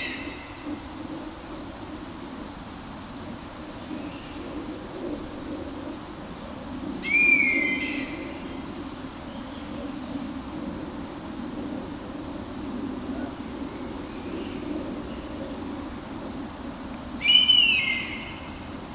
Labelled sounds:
European Honey Buzzard (Pernis apivorus)